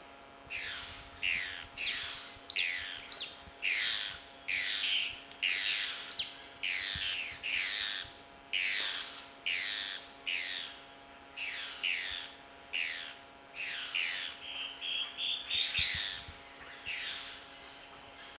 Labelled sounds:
Dusky-throated Antshrike (Thamnomanes ardesiacus)